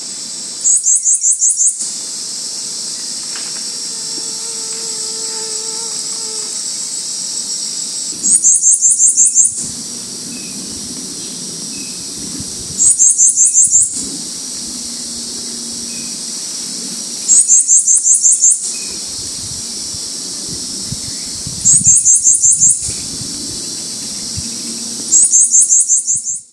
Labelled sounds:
Temminck's Seedeater (Sporophila falcirostris)
- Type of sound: song